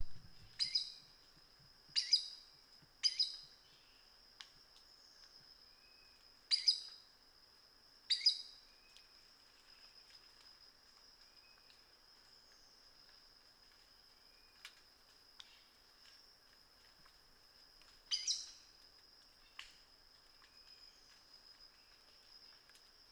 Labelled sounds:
Pale-mandibled Aracari (Pteroglossus erythropygius)
- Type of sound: call
- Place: Un Poco del Choco, Pichincha, Ecuador
- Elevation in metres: 1700
- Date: 2019-08-21 14:00